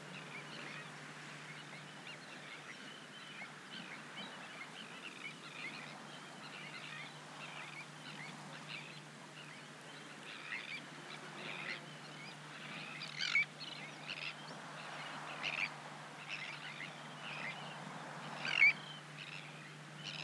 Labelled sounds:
Sandwich Tern (Thalasseus sandvicensis)
- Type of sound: flight call